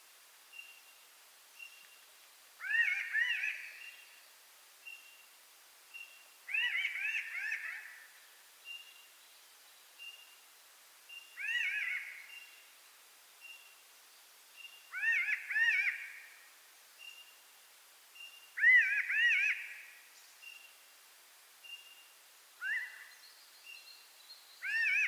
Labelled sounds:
Pinyon Jay (Gymnorhinus cyanocephalus)
- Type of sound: call